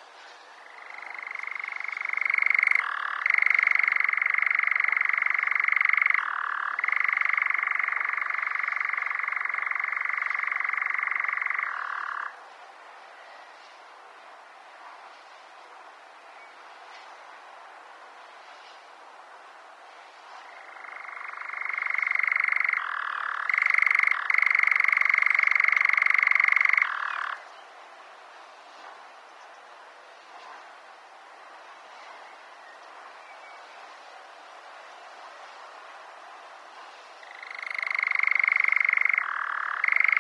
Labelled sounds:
European Nightjar (Caprimulgus europaeus)
- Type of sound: song